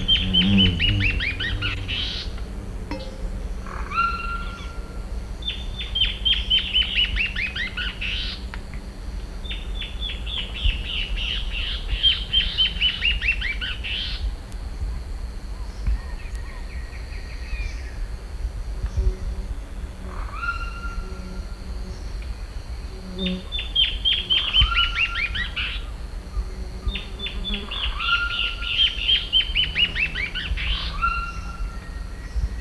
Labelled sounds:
Peruvian Warbling Antbird (Hypocnemis peruviana)